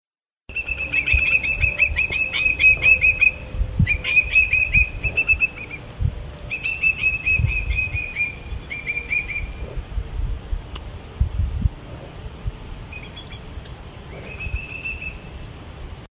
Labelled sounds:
Hudsonian Whimbrel (Numenius hudsonicus)
- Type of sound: call
- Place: Galápagos: San Cristóbal: Parque Eólico, Ecuador
- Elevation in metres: 550
- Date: 2022-09-29 12:30
- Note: 3 or more birds in undergrowth of the Miconia zone